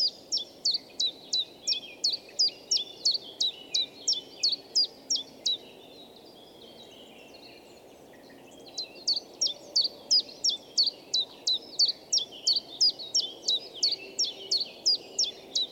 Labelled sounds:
Common Chiffchaff (Phylloscopus collybita)
- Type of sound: song